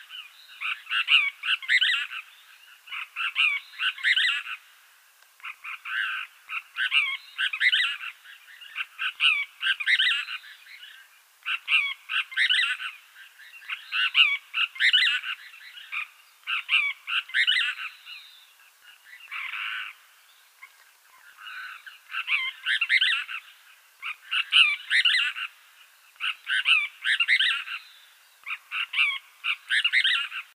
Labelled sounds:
Cassin's Kingbird (Tyrannus vociferans)
- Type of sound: dawn song